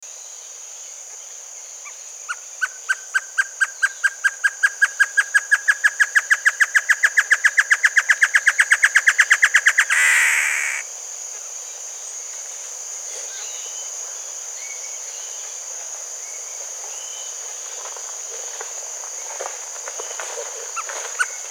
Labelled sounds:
Great Antshrike (Taraba major)
- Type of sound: song
- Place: Passo do Lontra, Pantanal de Miranda, MS, Brazil
- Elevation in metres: 90
- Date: 2014-08-18 17:00